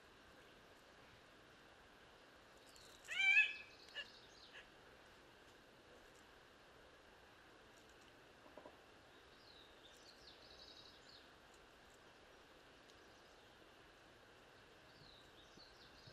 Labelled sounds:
Acorn Woodpecker (Melanerpes formicivorus)